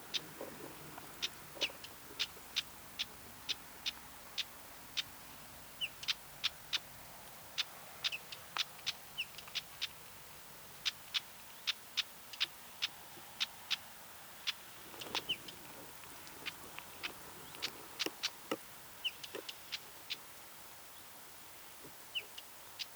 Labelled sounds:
Booted Warbler (Iduna caligata)